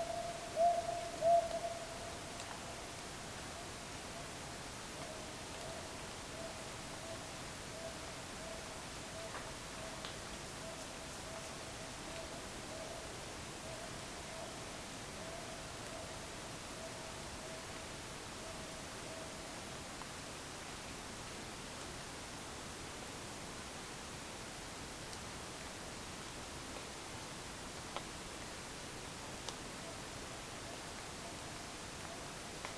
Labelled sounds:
Northern Boobook (Ninox japonica)
- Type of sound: song